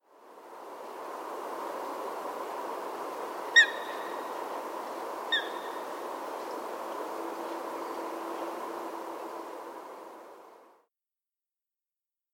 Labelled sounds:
Eurasian Coot (Fulica atra)
- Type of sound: nocturnal flight call
- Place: Stockholm, Stockholm Municipality, Stockholms län, Sweden
- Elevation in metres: 40
- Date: 2021-03-23 19:30